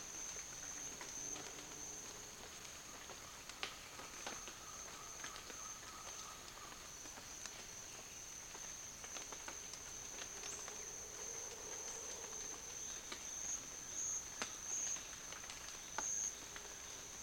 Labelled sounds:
Salvin's Curassow (Mitu salvini)
- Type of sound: call